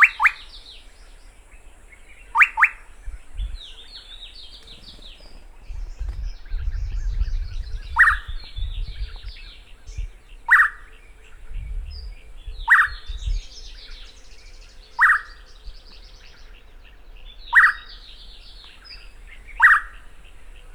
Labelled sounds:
Yellow-breasted Boubou (Laniarius atroflavus)
- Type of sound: song